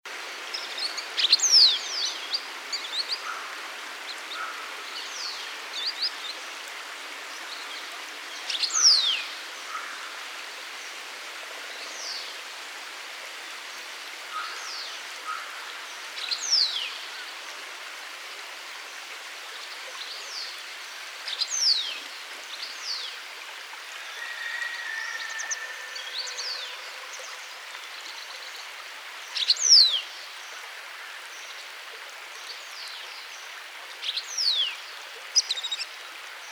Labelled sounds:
White-browed Wagtail (Motacilla maderaspatensis)
- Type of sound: call
- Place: Melghat Tiger Reserve, Maharashtra, India
- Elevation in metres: 650
- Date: 2014-01-25 07:38
- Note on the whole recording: One of several birds feeding and interacting in a rocky river bed. See also XC166136, XC166137, XC166138 which involved the same group of individuals